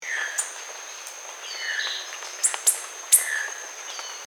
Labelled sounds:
Blue-whiskered Tanager (Tangara johannae)
- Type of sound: call
- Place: Rio Silanche, Pedro Vicente Maldonado, Pichincha, Ecuador
- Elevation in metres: 400
- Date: 2008-01-14 08:00
- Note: calls from a single bird as flew out of a fruiting tree and over my head